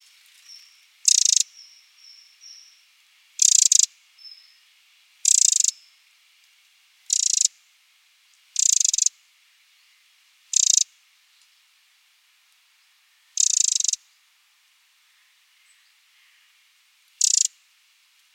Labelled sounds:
Eurasian Wren (Troglodytes troglodytes)
- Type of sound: call
- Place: Wetteraukreis (near Frankfurt am Main), Darmstadt, Hessen, Germany
- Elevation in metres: 100
- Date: 2018-09-01 05:30